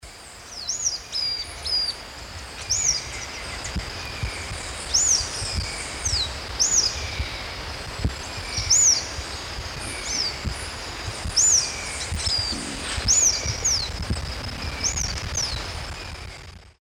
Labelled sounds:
White-fronted Tyrannulet (Phyllomyias zeledoni)
- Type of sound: call
- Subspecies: leucogonys
- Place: Napo: km 3 Narupa-Loreto road, Ecuador
- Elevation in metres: 1250
- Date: 1996-08-28 07:30